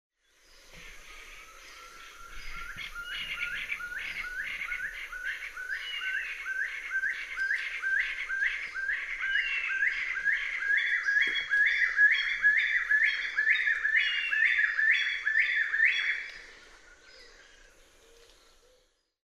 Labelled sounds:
Nahan's Partridge (Ptilopachus nahani)
- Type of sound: song
- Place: Budongo Eco lodge, Uganda
- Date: 2022-06-18 09:00